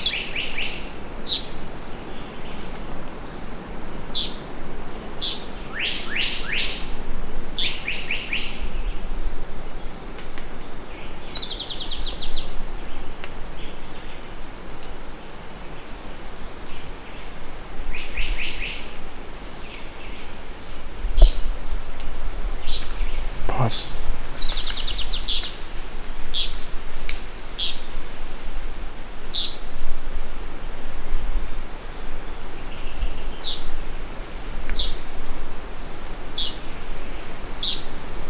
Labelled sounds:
Puerto Rican Tody (Todus mexicanus)
- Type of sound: song